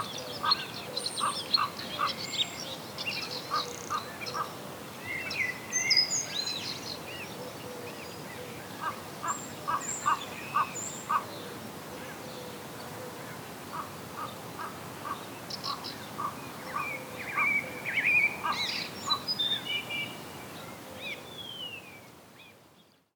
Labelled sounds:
Northern Raven (Corvus corax)